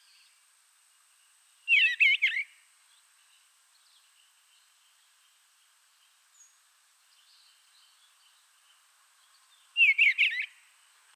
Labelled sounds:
Eastern Bluebird (Sialia sialis)